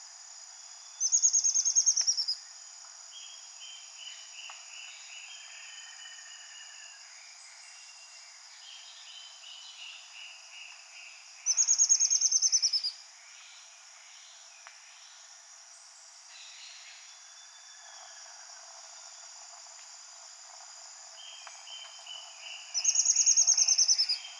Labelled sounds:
Rio Madeira Stipplethroat (Epinecrophylla amazonica)
- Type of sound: song